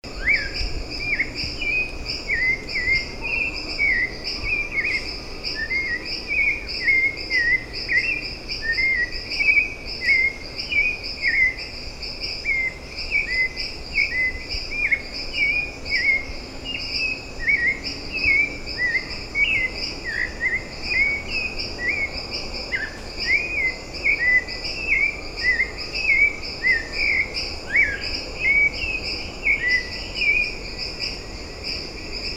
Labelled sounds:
Hauxwell's Thrush (Turdus hauxwelli)
- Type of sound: song
- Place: Rio Branco, Acre, Brazil
- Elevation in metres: 150
- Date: 2013-10-08 16:30